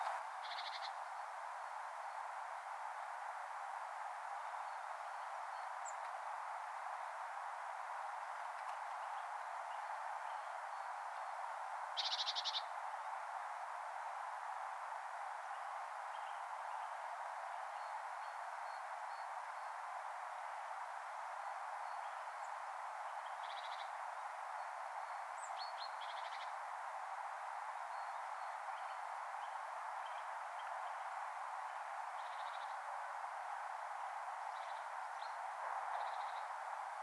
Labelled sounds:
Great Tit (Parus major)
- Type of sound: alarm call
- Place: Siebentischwald, Augsburg, Bavarian Swabia, Bavaria(katta 1), Germany
- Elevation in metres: 500
- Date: 2016-02-09 11:30
- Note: mixed forest -- sound was trapped